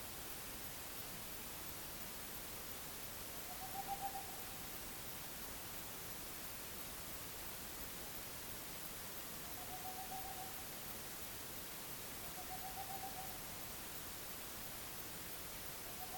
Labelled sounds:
Boreal Owl (Aegolius funereus)